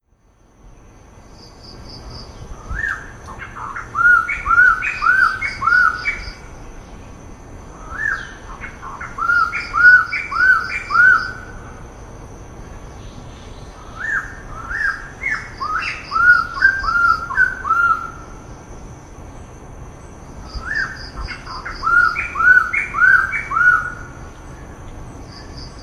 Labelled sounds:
White-crested Laughingthrush (Garrulax leucolophus)
- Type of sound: song
- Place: Dairy Farm Nature Park, Singapore
- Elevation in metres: 50
- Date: 2015-01-03 08:00